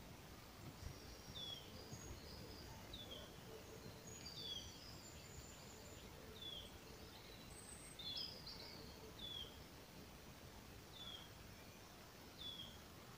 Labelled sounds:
Wood Warbler (Phylloscopus sibilatrix)
- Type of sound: call
- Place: The Rough Forest (near Groningen), Groningen, Groningen, Netherlands
- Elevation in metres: 0
- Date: 2017-05-07 18:00